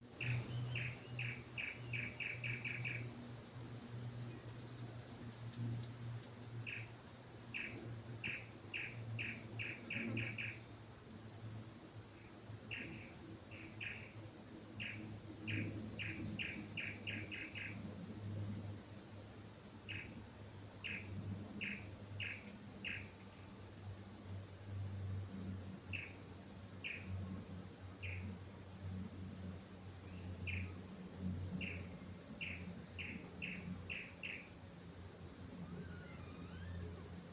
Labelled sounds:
Little Rush Warbler (Bradypterus baboecala)
- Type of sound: song
- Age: adult
- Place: Arusha Np near fig tree point, Tanzania
- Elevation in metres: 4400
- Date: 2023-02-10 16:51